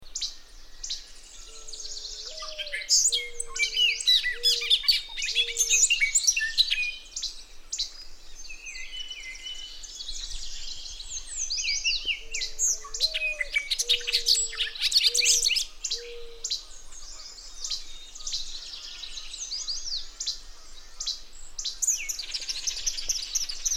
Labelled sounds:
Mourning Dove (Zenaida macroura)
- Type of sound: song
- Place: 3 km south of Fishing Lake, SK, Canada
- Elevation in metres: 3
- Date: 2013-05-28 05:34